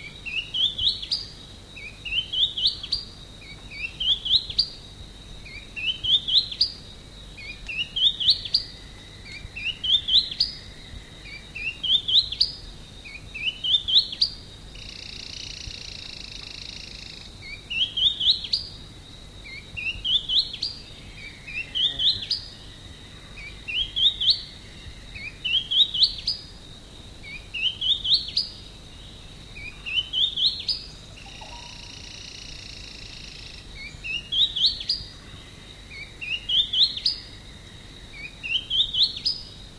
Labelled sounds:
Grey-throated Leaftosser (Sclerurus albigularis)
- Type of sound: song